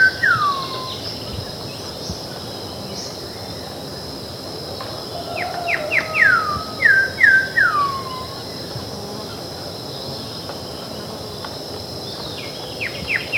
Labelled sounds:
Blue-grey Saltator (Saltator coerulescens)
- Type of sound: song